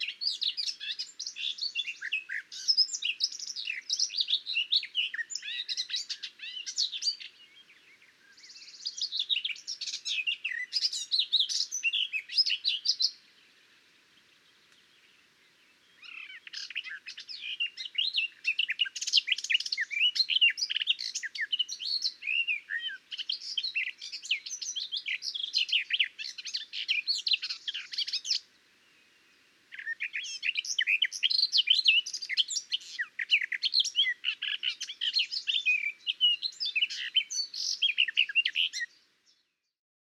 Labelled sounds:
Garden Warbler (Sylvia borin)
- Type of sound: song